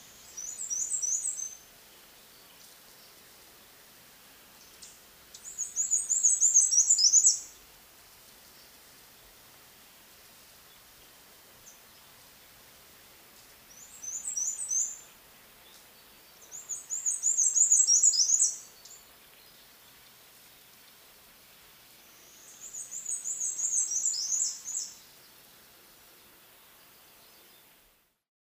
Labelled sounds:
Black-and-white Warbler (Mniotilta varia)
- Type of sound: song